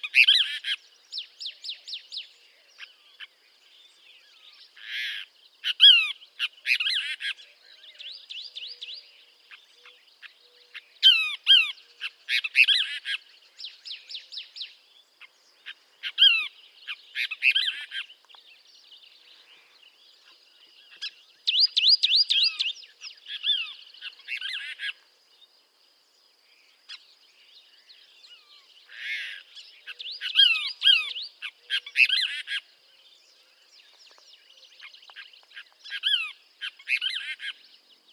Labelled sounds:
Cassin's Kingbird (Tyrannus vociferans)
- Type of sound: dawn song